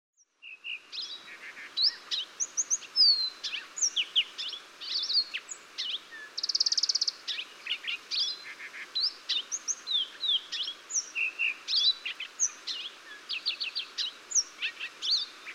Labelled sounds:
Reichard's Seedeater (Crithagra reichardi)
- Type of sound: song
- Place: Mutinondo Wilderness area, Northern Province, Zambia
- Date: 2016-09-13 10:00